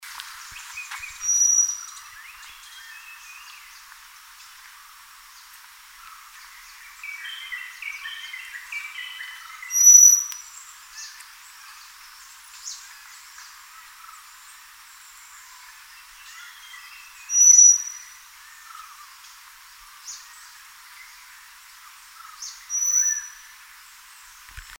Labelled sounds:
Malabar Whistling Thrush (Myophonus horsfieldii)
- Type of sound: call
- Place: Bondla Wildlife Sanctuary, North Goa, Goa, India
- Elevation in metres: 320
- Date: 2017-12-13 10:30
- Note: Same bird as XC400393